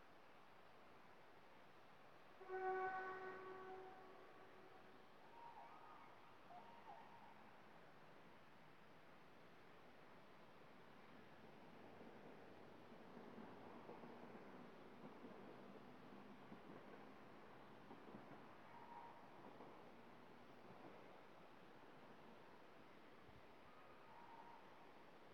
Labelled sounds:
Common Crane (Grus grus)
- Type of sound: call